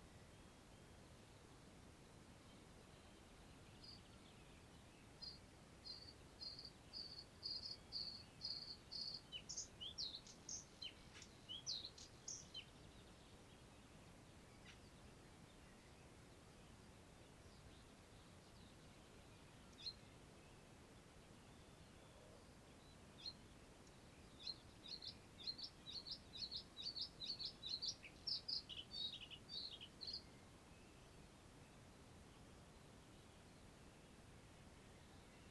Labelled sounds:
Bluethroat (Luscinia svecica)
- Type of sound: song